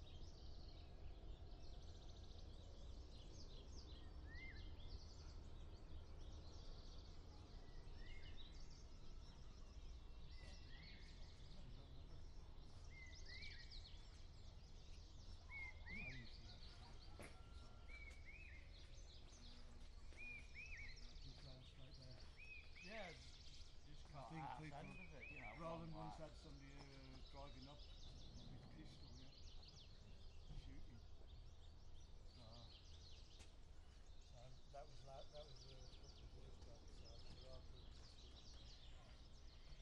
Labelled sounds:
Large Hawk-Cuckoo (Hierococcyx sparverioides)
- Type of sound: song